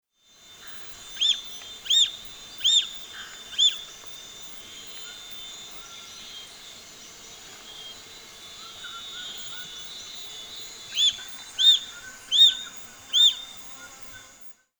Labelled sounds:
White Hawk (Pseudastur albicollis)
- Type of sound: call
- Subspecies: albicollis
- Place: Cristalino Jungle Lodge, MT, Brazil
- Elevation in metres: 200
- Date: 2011-08-10 9:50
- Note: Natural vocalization. Recorded by a nest in dry hilltop forest, from adult